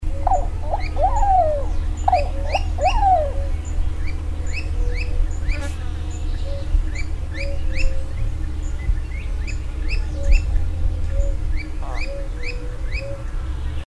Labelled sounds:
Bare-eyed Pigeon (Patagioenas corensis)
- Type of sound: song
- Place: Parque Nacional Natural Macuira, Colombia
- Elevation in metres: 500
- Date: 2005-07-10 08:00